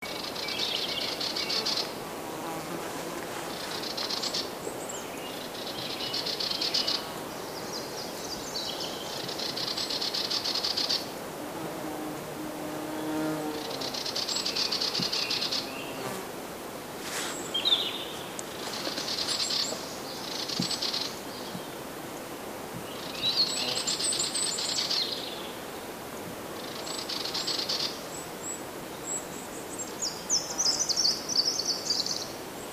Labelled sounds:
Krüper's Nuthatch (Sitta krueperi)
- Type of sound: call
- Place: Borjomi Natonial Park, Georgia
- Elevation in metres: 2000
- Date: 2013-05-11 13:30